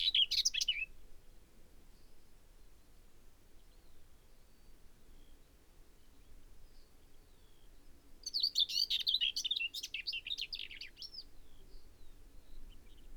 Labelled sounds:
Common Whitethroat (Curruca communis)
- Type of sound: song